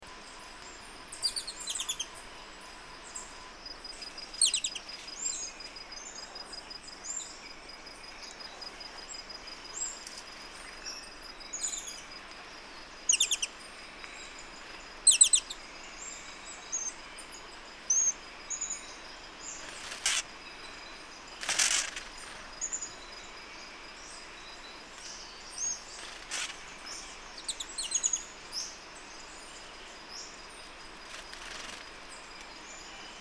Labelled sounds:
Scarlet-breasted Fruiteater (Pipreola frontalis)
- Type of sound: call
- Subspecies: squamipectus
- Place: Puerto Minero, Zamora-Chinchipe, Ecuador
- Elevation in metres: 1400
- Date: 2012-04-07 08:50